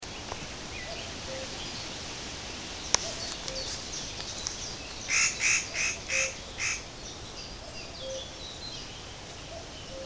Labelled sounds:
Spotted Nutcracker (Nucifraga caryocatactes)
- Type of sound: call
- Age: adult
- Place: Gmina Trzcianne (near Stójka), Powiat moniecki, Podlaskie, Poland
- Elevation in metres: 100
- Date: 2021-05-20 14:00